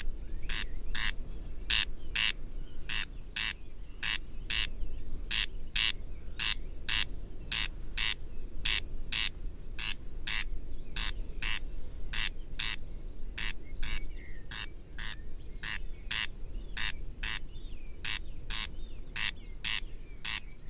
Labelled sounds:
Corn Crake (Crex crex)
- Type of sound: song